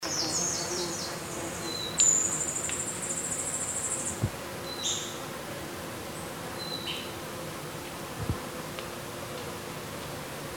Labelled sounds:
Montane Woodcreeper (Lepidocolaptes lacrymiger)
- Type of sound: song
- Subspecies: sanctaemartae
- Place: Magdalena: San Lorenzo ridge, Sierra Nevada de Santa Marta, Colombia
- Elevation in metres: 2150
- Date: 2007-02-24 15:10